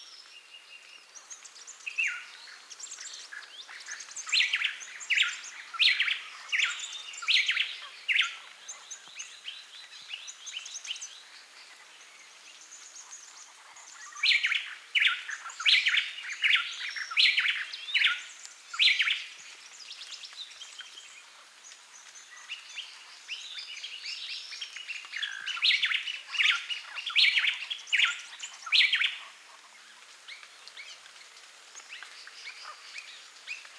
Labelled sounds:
Buff-breasted Wren (Cantorchilus leucotis)
- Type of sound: alarm call, call, song
- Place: Quebrada Madrigal, Cambao, Cundinamarca, Colombia
- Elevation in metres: 220
- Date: 2022-08-06 07:10
- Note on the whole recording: DCB 853-5